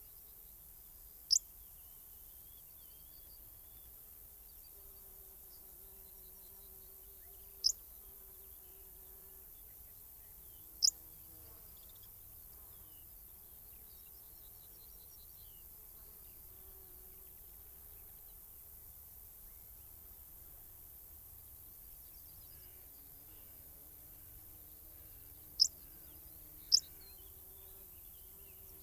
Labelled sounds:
Corn Bunting (Emberiza calandra)